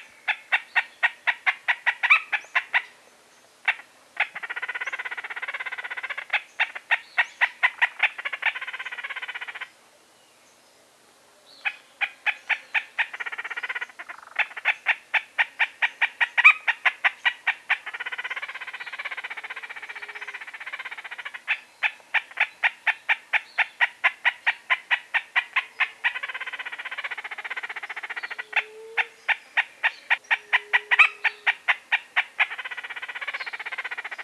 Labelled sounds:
Henna-capped Foliage-gleaner (Clibanornis rectirostris)